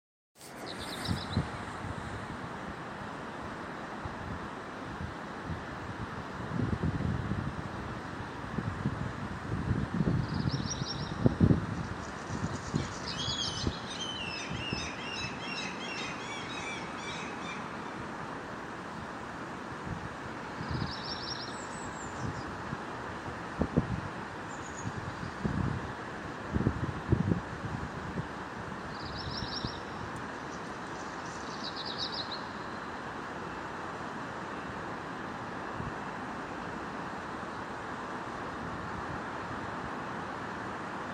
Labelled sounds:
Black Redstart (Phoenicurus ochruros)
- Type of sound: song
- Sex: male
- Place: Stockholm, Stockholm Municipality, Stockholms län, Sweden
- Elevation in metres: 20
- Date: 2020-07-02 06:00